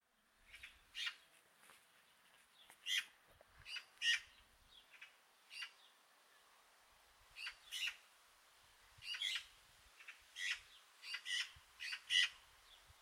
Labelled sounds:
Eurasian Magpie (Pica pica)
- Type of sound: call
- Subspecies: pica
- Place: Tutegny, Gex, Ain, France
- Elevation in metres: 550
- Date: 2015-07-05 20:00